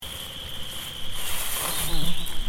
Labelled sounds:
Red-headed Barbet (Eubucco bourcierii)
- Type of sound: song
- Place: Andes, Heliconia, Antioquia, Colombia
- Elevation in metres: 1900
- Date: 2017-07-02 07:00
- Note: Male heard on forest interior at canopy. The species is realtively common in the place , but always associated to fruiting trees, especially Miconia sp. Recoridng distance was 20 meters